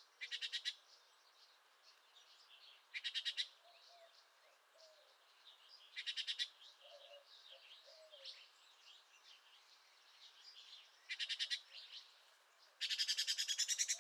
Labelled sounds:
Bullock's Oriole (Icterus bullockii)
- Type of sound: begging call